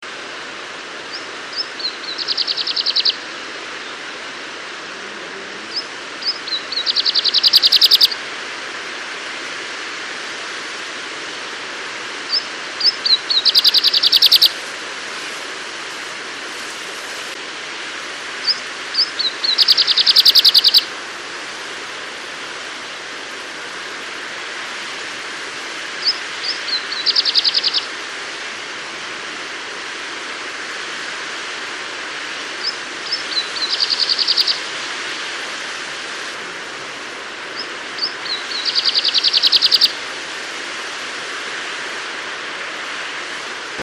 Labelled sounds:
Barratt's Warbler (Bradypterus barratti)
- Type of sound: song
- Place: Sani Pass, South Africa
- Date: 2007-01-01